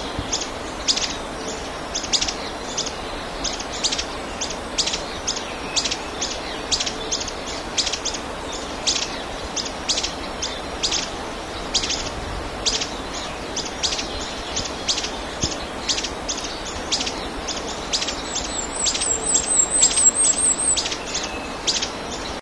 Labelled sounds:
Brown-capped Whitestart (Myioborus brunniceps)
- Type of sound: song